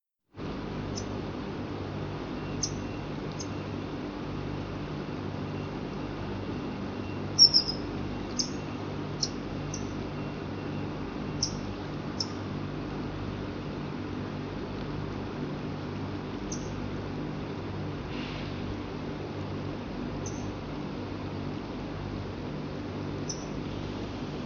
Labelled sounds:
Common Kingfisher (Alcedo atthis)
- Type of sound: begging call, call
- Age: juvenile
- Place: Valdagno, Provincia di Vicenza, Veneto, Italy
- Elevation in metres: 240
- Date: 2019-09-02 09:00